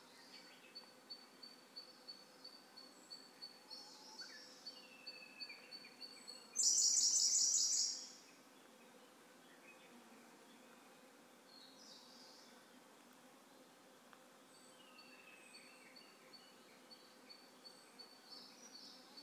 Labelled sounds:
Siberian Blue Robin (Larvivora cyane)
- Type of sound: song